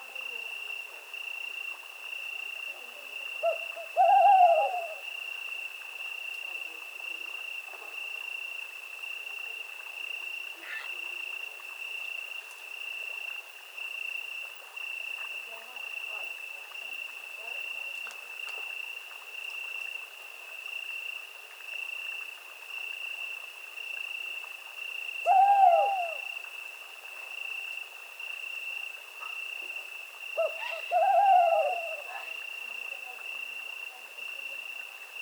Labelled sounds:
Tawny Owl (Strix aluco)
- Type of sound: call